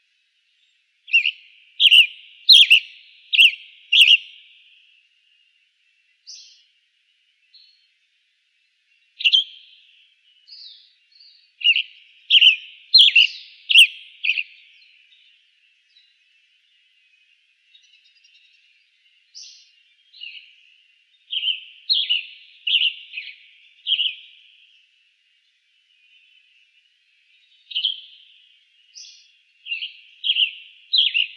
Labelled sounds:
Western Tanager (Piranga ludoviciana)
- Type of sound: song